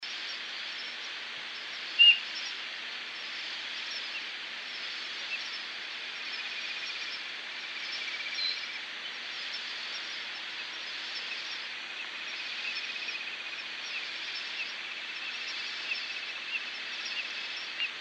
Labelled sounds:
Spotted Nothura (Nothura maculosa)
- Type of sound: call, song
- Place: Parque Nacional da Serra da Canastra, São Roque de Minas, Minas Gerais, Brazil
- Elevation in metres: 1400
- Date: 2002-09-29 18:30
- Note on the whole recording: DCB 422-8, at least three birds singing